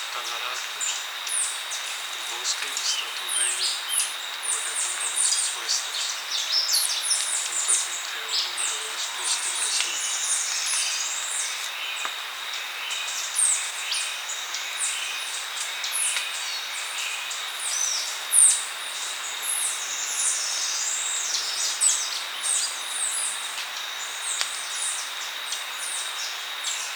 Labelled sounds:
Golden Tanager (Tangara arthus)
- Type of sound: song